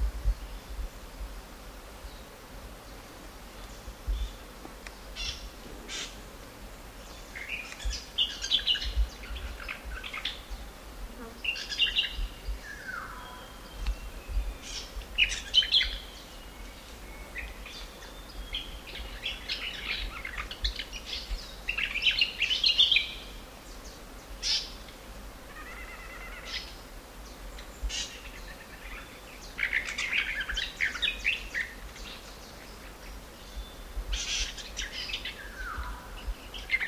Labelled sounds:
Flame-eared Honeyeater (Lichmera flavicans)